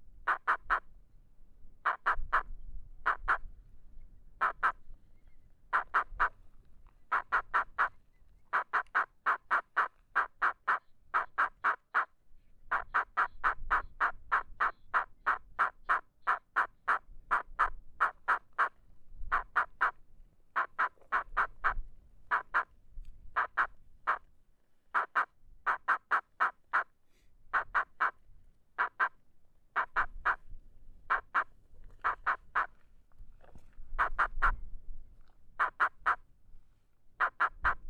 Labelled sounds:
Wilson's Storm Petrel (Oceanites oceanicus)
- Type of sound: song at night during breeding season. Individual singing under a rock. At least